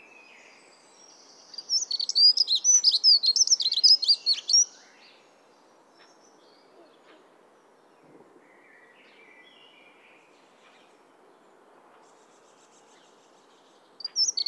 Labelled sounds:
Dunnock (Prunella modularis)
- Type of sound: song
- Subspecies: occidentalis
- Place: Dunstall Wood, Wolverhampton, United Kingdom
- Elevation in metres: 130
- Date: 2022-04-18 06:23